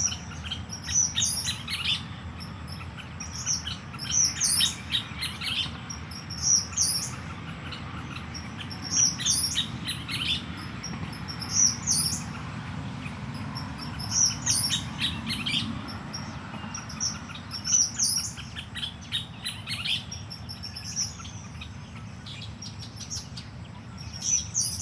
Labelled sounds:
Scissor-tailed Flycatcher (Tyrannus forficatus)